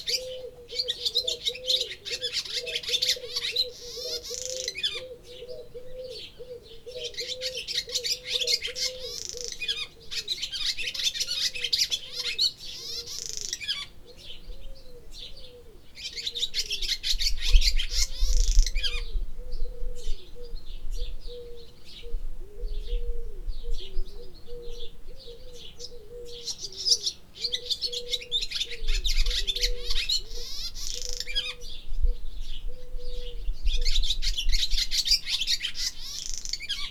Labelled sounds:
Barn Swallow (Hirundo rustica)
- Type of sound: call